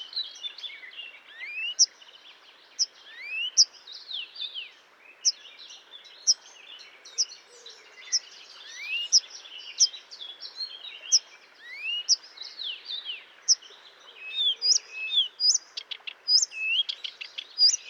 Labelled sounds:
Blyth's Reed Warbler (Acrocephalus dumetorum)
- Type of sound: song